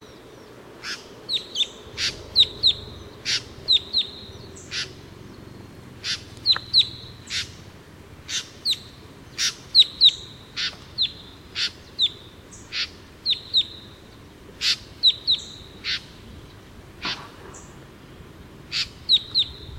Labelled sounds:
Ashy Drongo (Dicrurus leucophaeus)
- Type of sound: song
- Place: Doi Ang Khang, North Western Thailand, Thailand
- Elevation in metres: 1400
- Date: 2011-12-04 07:00